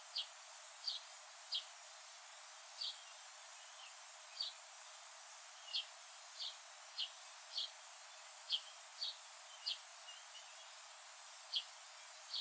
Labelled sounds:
Eurasian Tree Sparrow (Passer montanus)